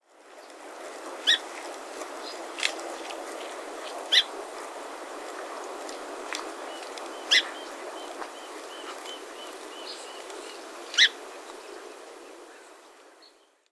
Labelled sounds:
Song Sparrow (Melospiza melodia)
- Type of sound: call
- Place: Oso Flaco Lake, Nipomo, California, United States
- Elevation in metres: 0
- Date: 2014-10-26 9:03